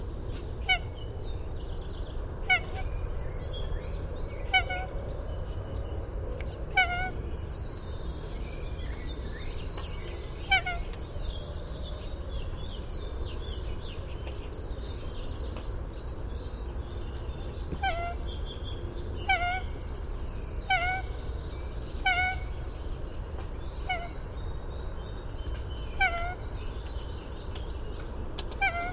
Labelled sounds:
American Coot (Fulica americana)
- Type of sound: call
- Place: La cantera Oriental REPSA CU Mexico DF, Mexico
- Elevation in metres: 2300
- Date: 2016-05-26 07:30